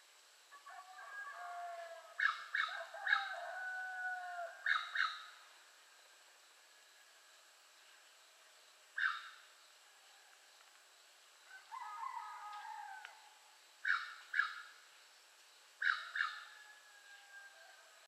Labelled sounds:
Black-throated Magpie-Jay (Calocitta colliei)
- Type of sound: call